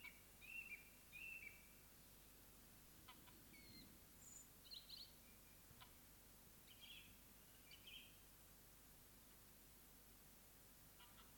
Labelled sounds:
Song Thrush (Turdus philomelos)
- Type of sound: song